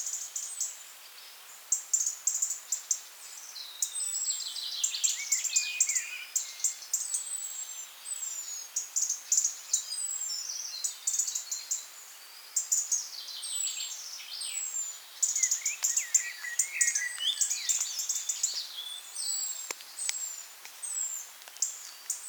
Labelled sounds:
European Robin (Erithacus rubecula)
- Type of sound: call